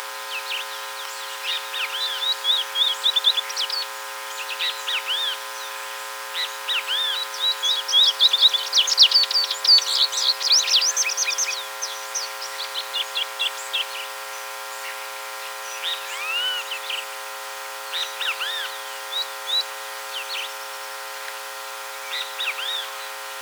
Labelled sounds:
Tropeiro Seedeater (Sporophila beltoni)
- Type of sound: song
- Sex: male
- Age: adult
- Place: Ponte de madeira Bianco 5º (MB), São José dos Ausentes, Rio Grande do Sul, Brazil
- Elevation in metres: 1100
- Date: 2023-12-17 08:00